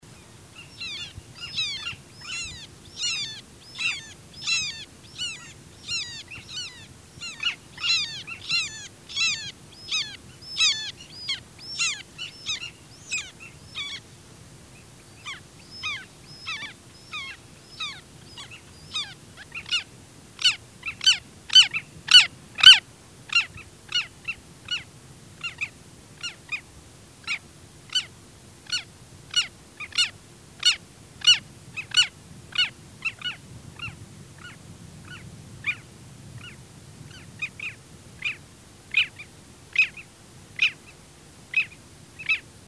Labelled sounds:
Long-tailed Jaeger (Stercorarius longicaudus)
- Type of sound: alarm near chick
- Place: Pallastunturi, Finland
- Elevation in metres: 500
- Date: 1982-07-03
- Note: Ref. tape A 333-382